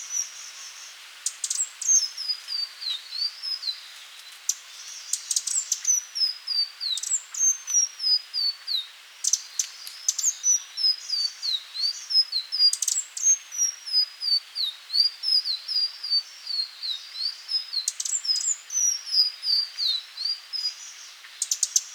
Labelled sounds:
Indigo Flycatcher (Eumyias indigo)